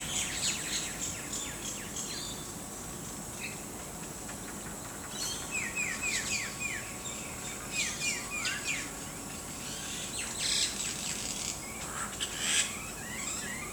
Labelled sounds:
Common Myna (Acridotheres tristis)
- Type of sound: call, flight call, song
- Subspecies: tristis
- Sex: female, male
- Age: adult
- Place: Beaconsfield, Council of the City of Sydney, New South Wales, Australia
- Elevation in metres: 20
- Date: 2020-04-11 06:00
- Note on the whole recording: At roosting tree at dawn. Groups seen coming and going, perching nearby. Have been established in the area for at least a year, likely much longer